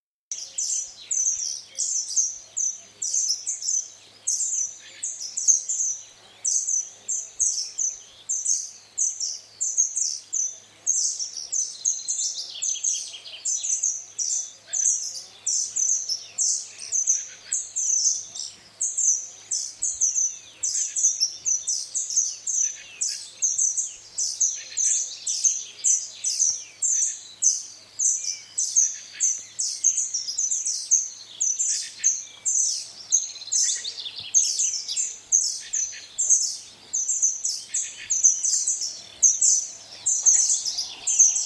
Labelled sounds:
Hawfinch (Coccothraustes coccothraustes)
- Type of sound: begging call, call
- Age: juvenile, nestling
- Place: Obsenieki, Barkavas pagasts, Madona Municipality, Latvia
- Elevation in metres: 100
- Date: 2021-06-10 05:30